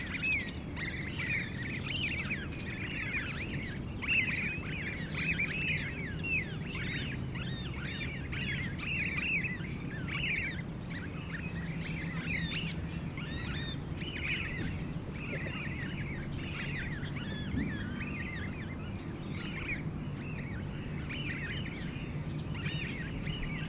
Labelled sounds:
Grey Hypocolius (Hypocolius ampelinus)
- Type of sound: call